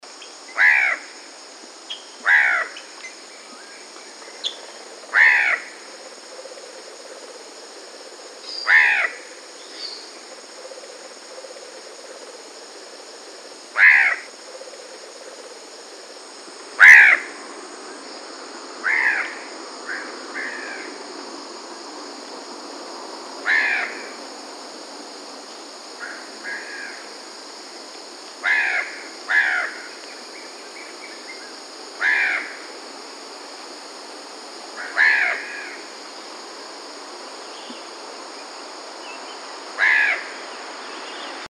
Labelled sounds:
Small Crow (Corvus samarensis)
- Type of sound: call
- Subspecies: samarensis
- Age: adult
- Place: Near waterfall trail, Samar National Park, Eastern Visayas, Philippines
- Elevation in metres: 190
- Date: 2020-02-22 07:33